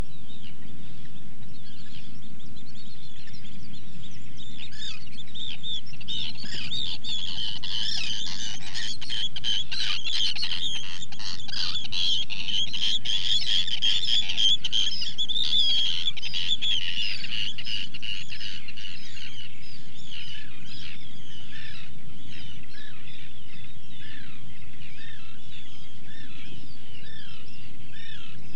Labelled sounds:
Arctic Tern (Sterna paradisaea)
- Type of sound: flight call
- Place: Carne, Wexford, County Wexford, Ireland
- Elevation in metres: 0
- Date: 2022-07-15 07:30